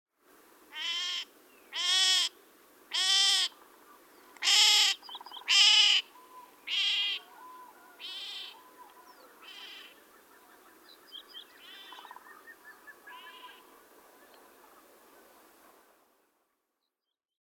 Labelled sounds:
Great Grey Shrike (Lanius excubitor)
- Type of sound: alarm call, flight call
- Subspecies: excubitor
- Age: adult
- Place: Gmina Kampinos (near Kampinos), warszawski zachodni, mazowieckie, Poland
- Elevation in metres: 90
- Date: 2021-03-05 7:00